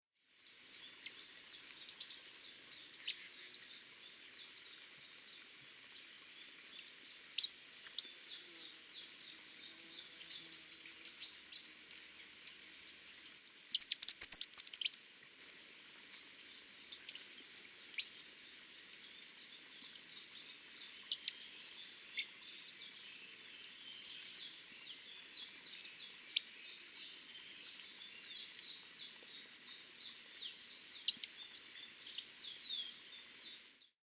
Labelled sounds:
Sooty-capped Bush Tanager (Chlorospingus pileatus)
- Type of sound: song
- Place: Mirador de Quetzales, km70 Cerro de la Muerte, San José, Costa Rica
- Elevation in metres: 2750
- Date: 2010-03-17 16:35
- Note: (Background: Mountain Thrush, Rufous-collared Sparrow)